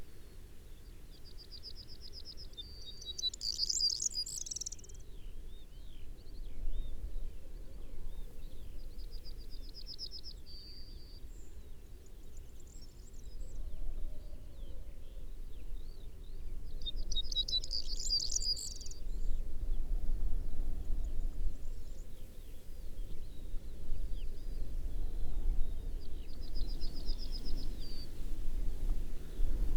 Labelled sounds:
Corn Bunting (Emberiza calandra)
- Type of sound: song
- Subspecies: calandra
- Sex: male
- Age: adult
- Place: Ryedale District (near West Lutton), North Yorkshire, England, United Kingdom
- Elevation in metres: 110
- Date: 2022-06-09 07:01